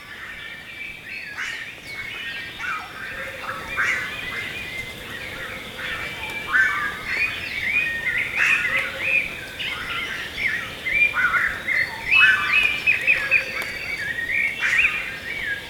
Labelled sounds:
Rufous-bellied Thrush (Turdus rufiventris)
- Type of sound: song
- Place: PP Urugua-i, Misiones, Argentina
- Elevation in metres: 320
- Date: 2018-12-02 06:00